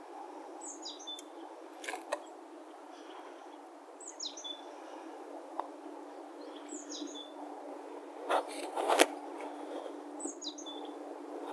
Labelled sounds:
Marsh Tit (Poecile palustris)
- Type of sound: call
- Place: Bobingen / Schwettinger -in Bayern, Germany
- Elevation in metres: 516
- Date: 2018-09-26